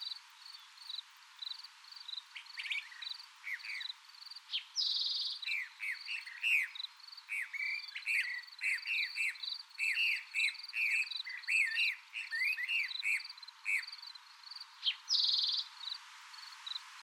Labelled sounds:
Brown-crested Flycatcher (Myiarchus tyrannulus)
- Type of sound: call